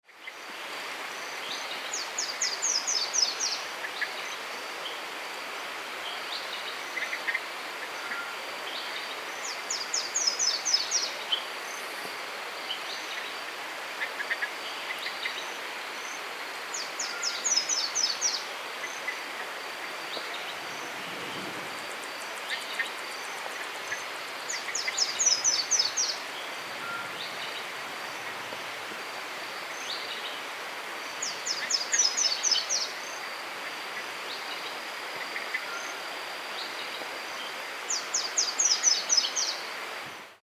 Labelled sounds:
Slate-throated Whitestart (Myioborus miniatus)
- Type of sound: song
- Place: San Pedro, Manu road, Cuzco, Peru
- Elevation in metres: 1400
- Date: 2019-09-26 05:26